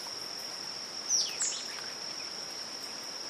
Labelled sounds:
Greenish Elaenia (Myiopagis viridicata)
- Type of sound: song
- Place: Erechim, Rio Grande do Sul, Brazil
- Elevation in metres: 700
- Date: 2013-02-15 08:00